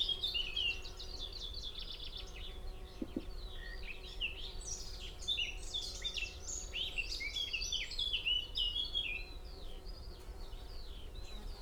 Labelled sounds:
Eurasian Blackcap (Sylvia atricapilla)
- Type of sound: song